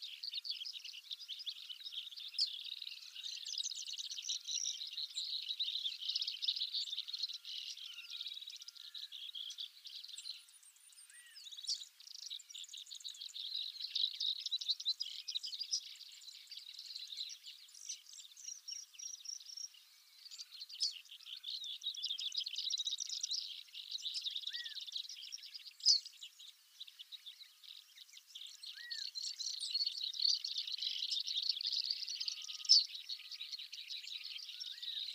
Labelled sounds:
Brewer's Sparrow (Spizella breweri)
- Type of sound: song